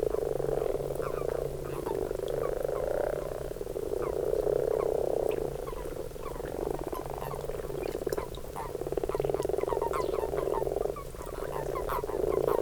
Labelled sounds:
Common Frog (Rana temporaria)
- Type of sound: advertisement call